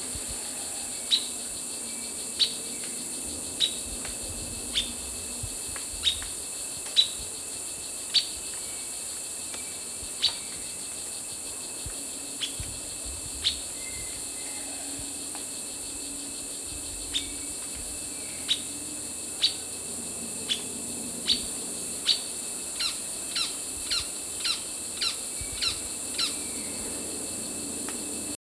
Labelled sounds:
Ochre-bellied Flycatcher (Mionectes oleagineus)